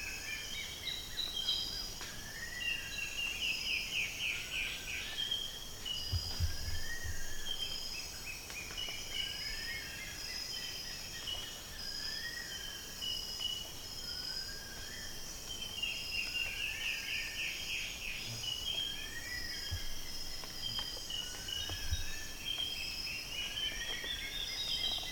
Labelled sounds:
Guianan Warbling Antbird (Hypocnemis cantator)
- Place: PNN Chiribiquete, cuñaré, Colombia
- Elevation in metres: 350
- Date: 2000-01-11